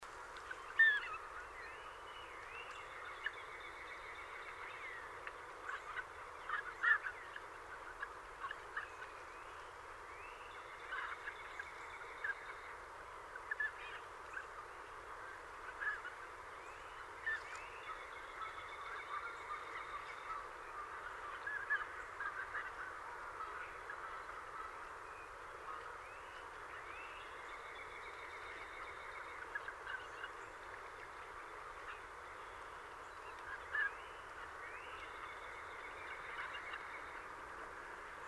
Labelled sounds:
Canvasback (Aythya valisineria)
- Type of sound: call
- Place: Taylor's Refuge, Cinnaminson, NJ, United States
- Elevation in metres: 0
- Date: 2014-03-08 08:02